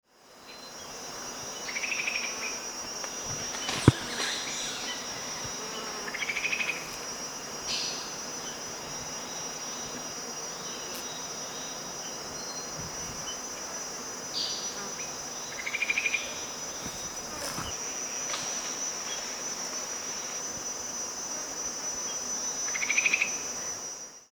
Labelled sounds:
Plain Greenbul (Eurillas curvirostris)
- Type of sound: call
- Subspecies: curvirostris
- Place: Zimmerman Plot, Kakamega Forest, Kenya
- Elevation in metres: 1600
- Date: 2017-03-29 14:00